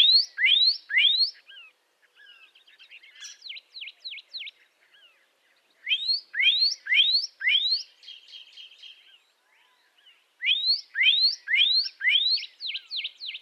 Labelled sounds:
Pyrrhuloxia (Cardinalis sinuatus)
- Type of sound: song